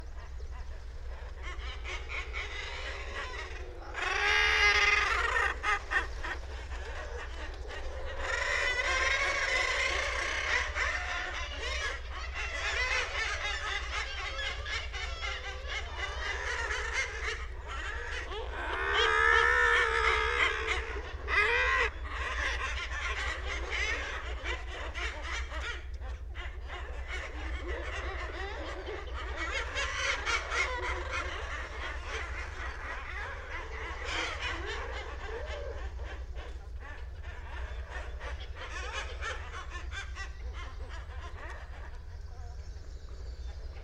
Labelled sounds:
Common Murre (Uria aalge)
- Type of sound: call
- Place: Wicklow, County Wicklow, Ireland
- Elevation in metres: 0
- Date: 2022-05-03 5:30